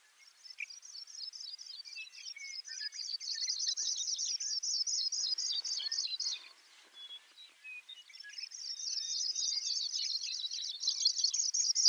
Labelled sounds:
Sprague's Pipit (Anthus spragueii)
- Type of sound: flight song